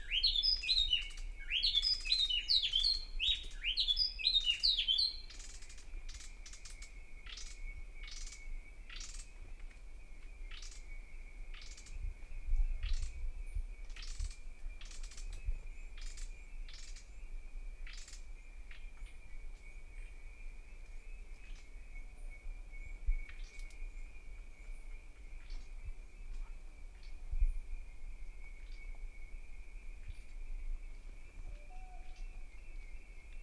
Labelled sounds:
Hermit Wood Wren (Henicorhina anachoreta)